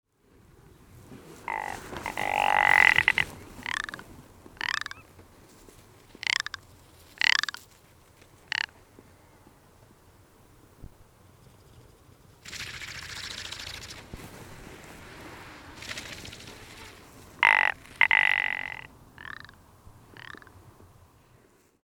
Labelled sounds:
Rock Ptarmigan (Lagopus muta)
- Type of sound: song
- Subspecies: pleskei
- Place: Trevozhnaya, Golden Ridge, Anadyrsky District, Chukotka Autonomous Okrug, Russian Federation
- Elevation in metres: 200
- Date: 2017-06-15 13:30